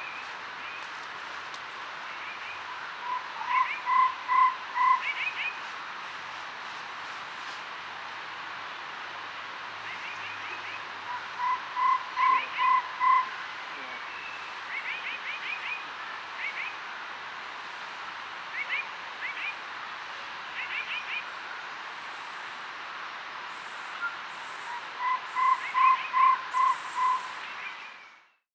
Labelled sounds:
Chestnut-backed Owlet (Glaucidium castanotum)
- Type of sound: song